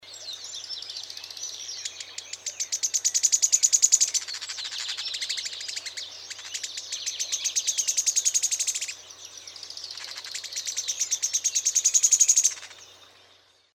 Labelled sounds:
Sharp-tailed Streamcreeper (Lochmias nematura)
- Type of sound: song
- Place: Cunha. Sítio Paraitinga, Brazil
- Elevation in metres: 780
- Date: 2002-12-31 05:26
- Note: Beside river in farmland